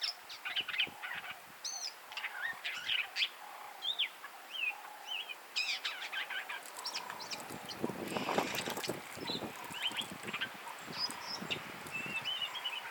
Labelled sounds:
Mocking Cliff Chat (Thamnolaea cinnamomeiventris)